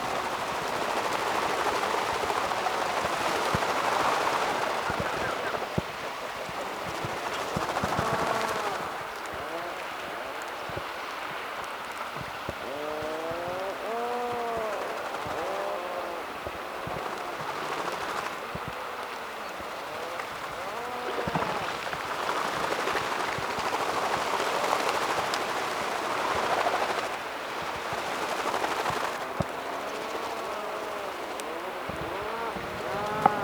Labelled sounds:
Atlantic Puffin (Fratercula arctica)
- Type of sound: call, flight call, song, wing beats of a big colony
- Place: Höfn, Iceland
- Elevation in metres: 0
- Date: 2018-08-04 22:00